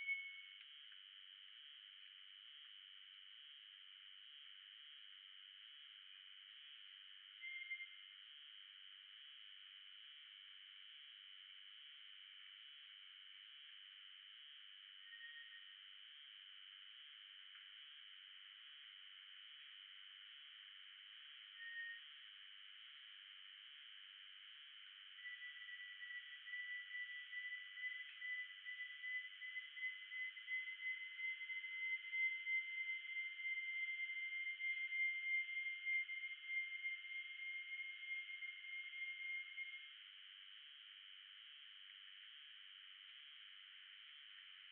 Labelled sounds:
Southern Nightingale-Wren (Microcerculus marginatus)
- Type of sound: song